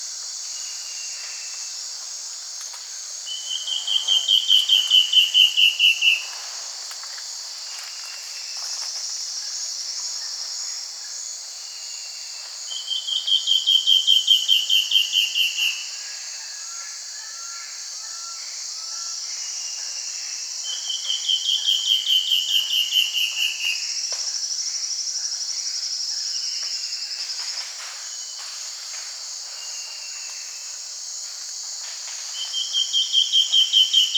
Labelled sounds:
Black-faced Antbird (Myrmoborus myotherinus)
- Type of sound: song